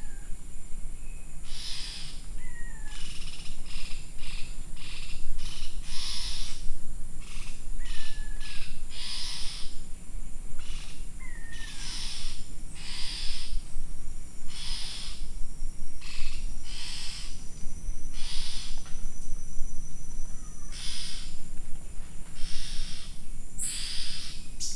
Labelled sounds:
Chestnut-backed Antbird (Poliocrania exsul)